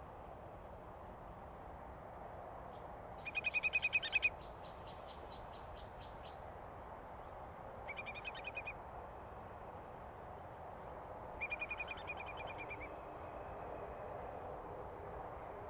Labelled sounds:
Eurasian Whimbrel (Numenius phaeopus)
- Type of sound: flight call